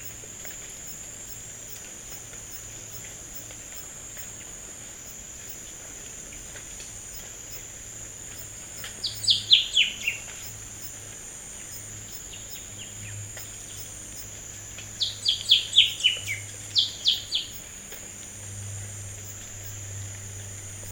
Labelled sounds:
Obscure Honeyeater (Caligavis obscura)
- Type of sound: call